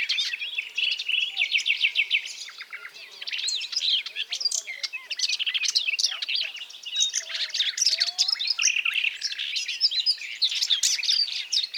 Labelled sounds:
Common Whitethroat (Curruca communis)